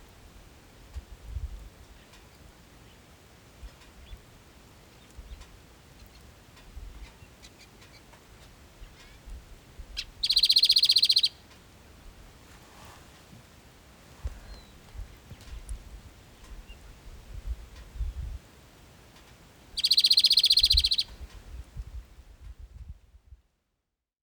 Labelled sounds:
Canyon Towhee (Melozone fusca)
- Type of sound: song